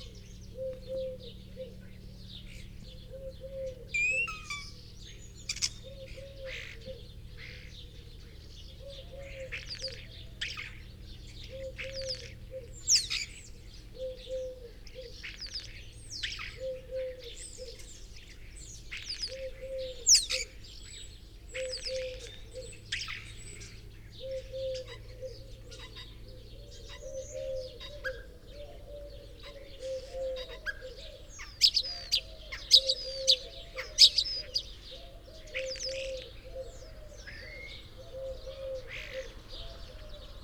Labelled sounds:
Common Starling (Sturnus vulgaris)